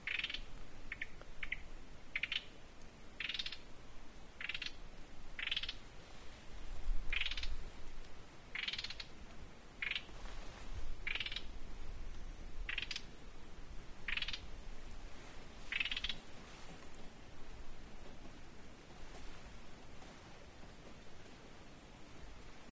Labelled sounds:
Munchique Wood Wren (Henicorhina negreti)